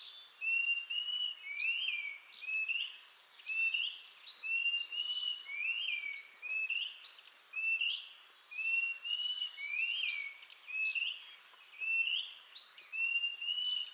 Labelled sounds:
Greater Pewee (Contopus pertinax)
- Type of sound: dawn song